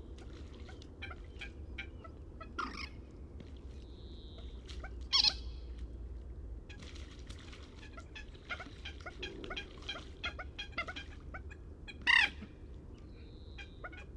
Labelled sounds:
Common Moorhen (Gallinula chloropus)
- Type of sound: call